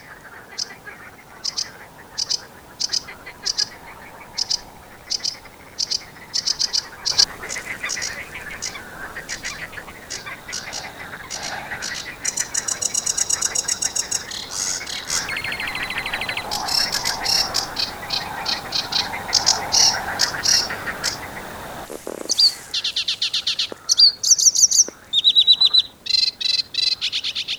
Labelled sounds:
Sedge Warbler (Acrocephalus schoenobaenus)
- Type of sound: song